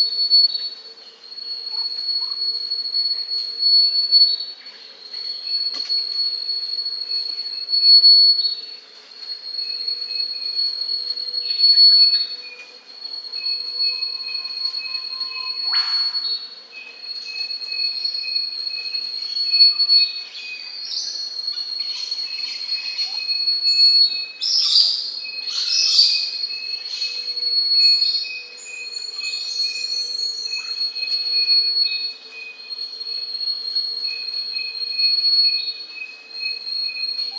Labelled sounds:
Fernwren (Oreoscopus gutturalis)
- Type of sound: song